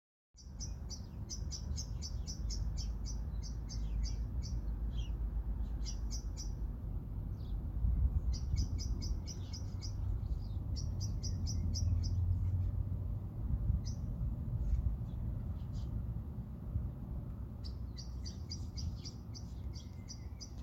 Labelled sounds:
Common Blackbird (Turdus merula)
- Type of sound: call
- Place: San Giovanni in Fiore, Provincia di Cosenza, Calabria, Italy
- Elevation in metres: 1000
- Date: 2022-03-18 12:00